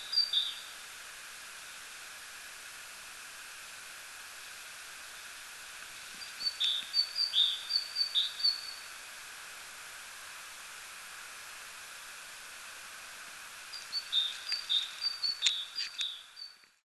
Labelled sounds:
Great Tit (Parus major)